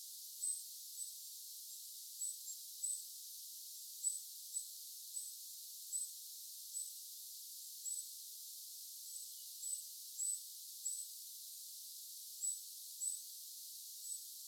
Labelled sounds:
Goldcrest (Regulus regulus)